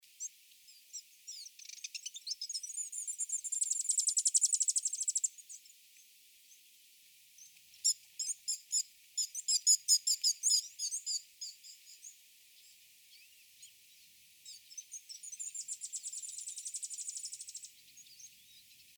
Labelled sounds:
Common Bush Tanager (Chlorospingus flavopectus)
- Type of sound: call
- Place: Doctor Manuel Belgrano, Jujuy, Argentina
- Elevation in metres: 2000
- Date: 2018-08-29 12:00